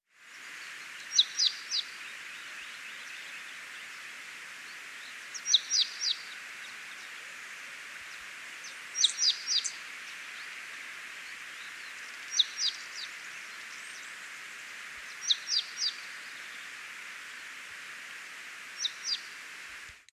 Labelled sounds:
Chiguanco Thrush (Turdus chiguanco)
- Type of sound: call
- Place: Apaya-Andamarca road, Junín, Peru
- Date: 2008-08-06 07:15
- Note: ID certainty 95%. (Archiv. tape 538 side A track 16 seq. A)